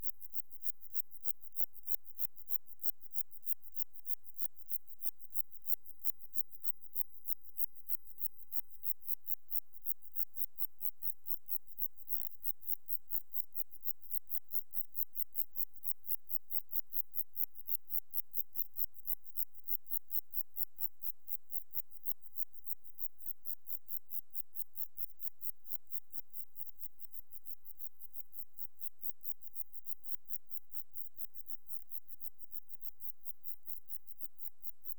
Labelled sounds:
Basque Bush-cricket (Zeuneriana abbreviata)
- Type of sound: calling song
- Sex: male
- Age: adult
- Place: (Pyrénées Atlantiques) Gan, France
- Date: 2020-08-08 11:00